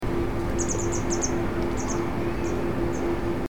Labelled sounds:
Grey Wagtail (Motacilla cinerea)
- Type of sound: call
- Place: Munnar, Kerala, India
- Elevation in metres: 70
- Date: 2010-01-14